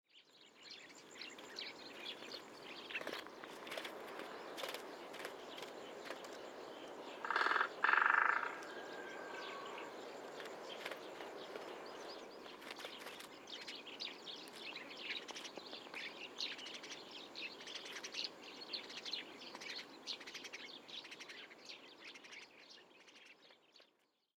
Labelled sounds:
Sind Woodpecker (Dendrocopos assimilis)
- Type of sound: drumming
- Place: Minab, Hormozgan Province, Iran
- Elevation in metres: 40
- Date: 2017-04-11 16:32